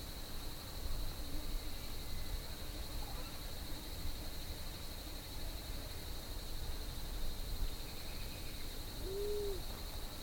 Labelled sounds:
Scaled Pigeon (Patagioenas speciosa)
- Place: PNN Chiribiquete, sararamano, Colombia
- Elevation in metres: 350
- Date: 2000-01-04